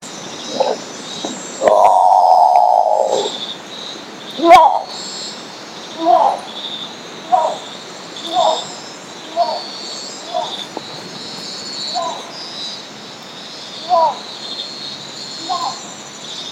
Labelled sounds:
Great Potoo (Nyctibius grandis)
- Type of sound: call, flight call
- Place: The Lodge at Pico Bonito, Honduras
- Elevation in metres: 360
- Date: 2016-12-14 20:00